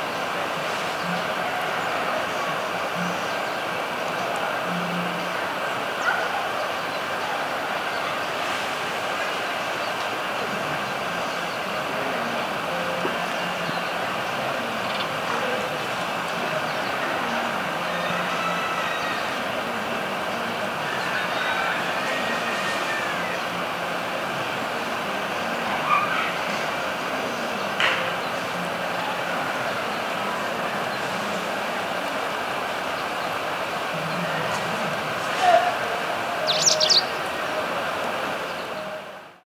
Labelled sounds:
Lemon-breasted Canary (Crithagra citrinipectus)
- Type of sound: song